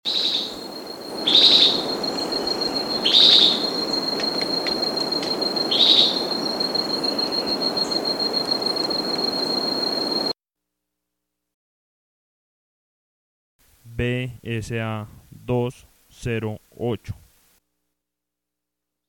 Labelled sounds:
Tyrannine Woodcreeper (Dendrocincla tyrannina)
- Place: PNN Picachos, río Pato cuenca alta, Colombia
- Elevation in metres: 1300
- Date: 1997-11-01